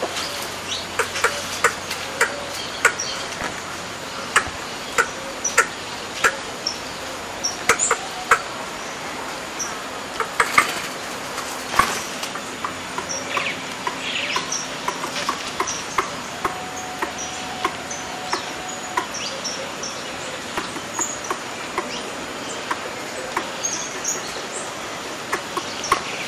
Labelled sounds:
Amazonian Motmot (Momotus momota)
- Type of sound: alarm call
- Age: adult
- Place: Reserva do Setor Sítio de Recreio Caraíbas-Goiânia, Goiás, Brazil
- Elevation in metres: 750
- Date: 2020-11-26 5:14